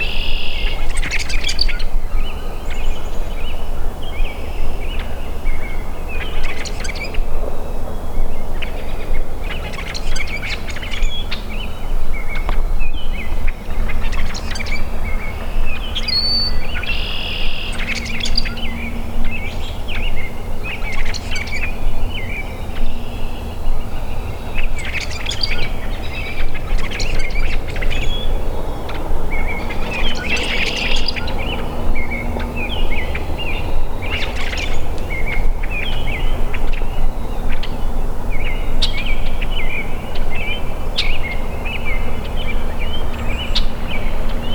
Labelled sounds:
Rusty Blackbird (Euphagus carolinus)